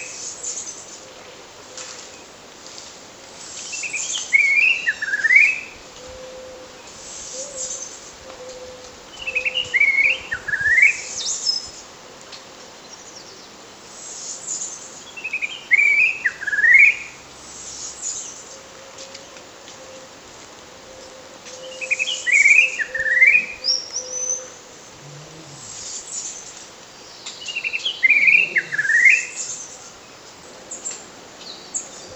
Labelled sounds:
Grey Trembler (Cinclocerthia gutturalis)
- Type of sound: song